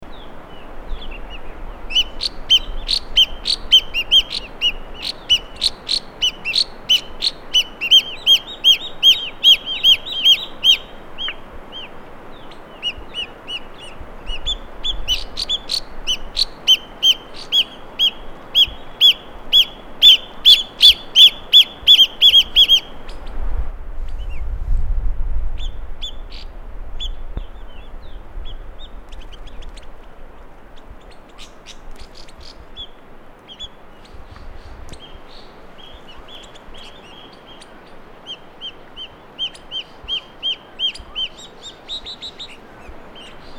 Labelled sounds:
Himalayan Cutia (Cutia nipalensis)
- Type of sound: call
- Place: near Tenga, Arunachal Pradesh, India
- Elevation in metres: 2000
- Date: 2012-04-18 11:30
- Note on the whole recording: Several birds calling (about 8 present, in a flock with Beautiful Nuthatch)